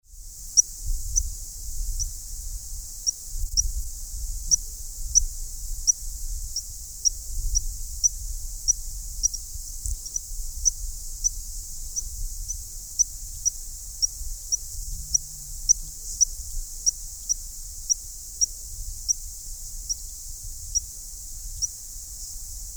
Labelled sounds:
Cinnamon-bellied Ground Tyrant (Muscisaxicola capistratus)
- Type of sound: song
- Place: PN Lanin, Neuquen, Argentina
- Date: 2002-01-20